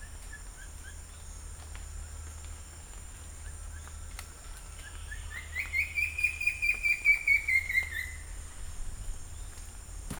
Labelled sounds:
Cocoa Woodcreeper (Xiphorhynchus susurrans)
- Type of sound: song